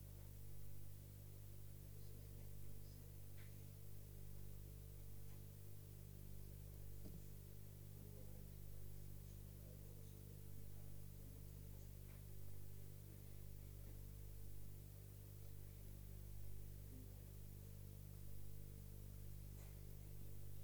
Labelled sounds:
Cyprian Plump Bush-cricket (Isophya mavromoustakisi)
- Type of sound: calling song